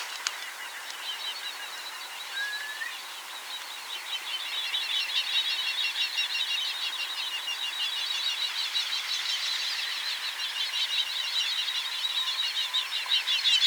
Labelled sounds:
Common Shelduck (Tadorna tadorna)
- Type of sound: flight call
- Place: Saint-Quentin-en-Tourmont, Somme, Hauts-de-France, France
- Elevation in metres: 10
- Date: 2019-01-01 13:00